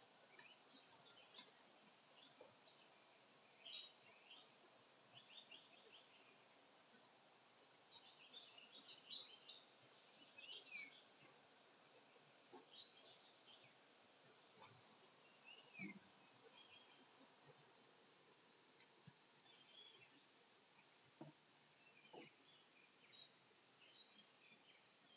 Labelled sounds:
Red-whiskered Bulbul (Pycnonotus jocosus)